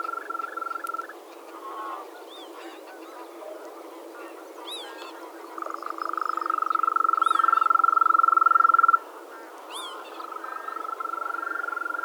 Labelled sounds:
Green Toad (Bufotes viridis)
- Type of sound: advertisement call